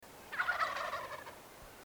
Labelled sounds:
Wild Turkey (Meleagris gallopavo)
- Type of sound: song
- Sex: male
- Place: White Rocks/Dry Creek Trail Area, Boulder County, Colorado, United States
- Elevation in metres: 1500
- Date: 2015-03-15 07:26
- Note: One of a flock of 23. Couldn't get close at all; restricted access. But this species' "gobbling" carries far